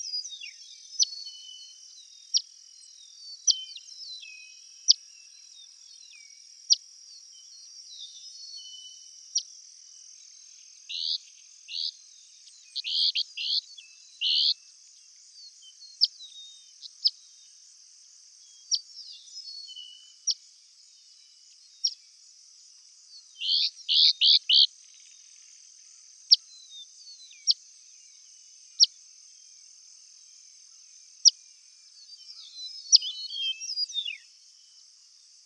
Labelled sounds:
Eastern Phoebe (Sayornis phoebe)